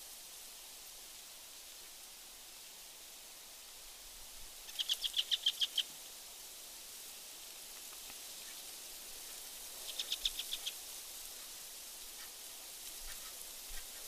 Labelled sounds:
Montagu's Harrier (Circus pygargus)
- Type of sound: alarm call